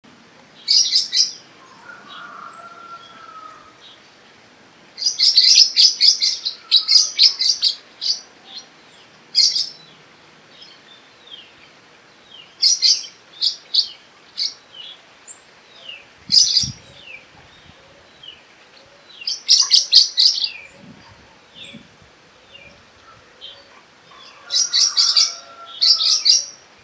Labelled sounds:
Cobalt-rumped Parrotlet (Forpus xanthopterygius)
- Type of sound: song
- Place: Reserva do Setor Sítio de Recreio Caraíbas-Goiânia, Goiás, Brazil
- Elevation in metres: 750
- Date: 2017-12-15 16:29